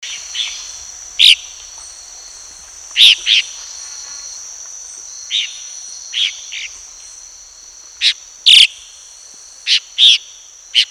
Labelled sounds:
Grey-breasted Martin (Progne chalybea)
- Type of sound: call
- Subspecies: chalybea
- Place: Fredberg logging road, Sipaliwini, Suriname
- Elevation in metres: 90
- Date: 2019-07-30 08:25